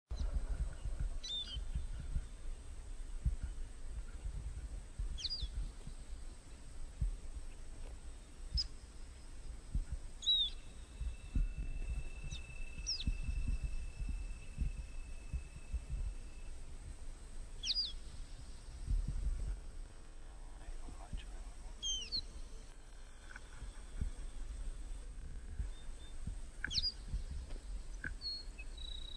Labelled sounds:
Pearly-bellied Seedeater (Sporophila pileata)
- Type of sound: song
- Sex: male
- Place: Itapúa Department, Paraguay
- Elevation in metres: 280
- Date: 2002-01-23 11:30
- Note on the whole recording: Songs of 3 neighbor male seedeaters. Grasslands near a rice field